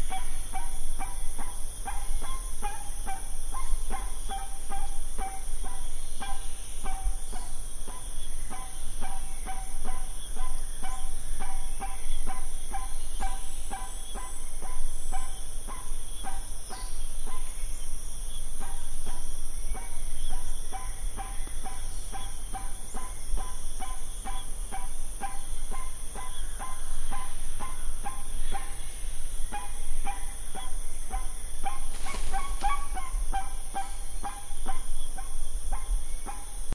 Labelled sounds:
Crested Guan (Penelope purpurascens)
- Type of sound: song